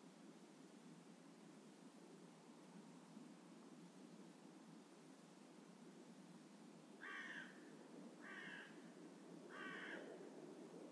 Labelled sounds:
Carrion Crow (Corvus corone)